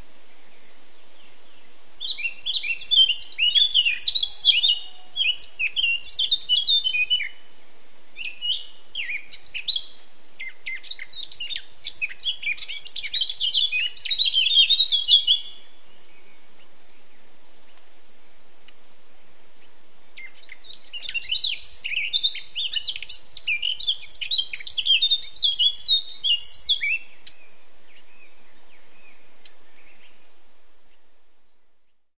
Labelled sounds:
Eurasian Blackcap (Sylvia atricapilla)
- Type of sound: song